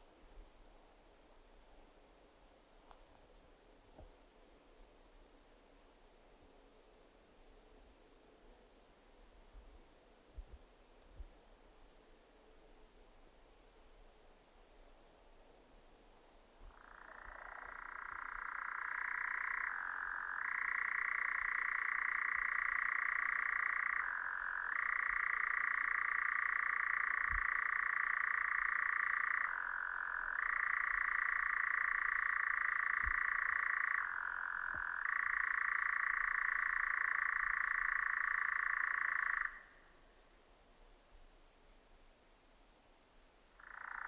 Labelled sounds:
European Nightjar (Caprimulgus europaeus)